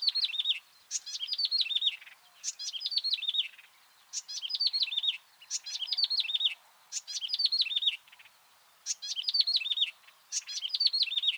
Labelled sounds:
Yellow-bellied Prinia (Prinia flaviventris)
- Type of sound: song